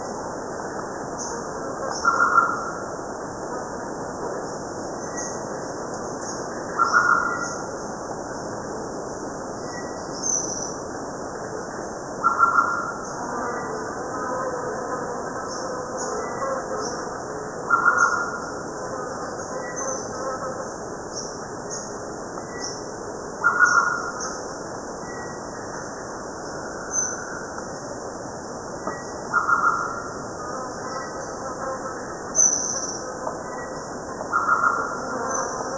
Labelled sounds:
Fülleborn's Boubou (Laniarius fuelleborni)
- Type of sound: song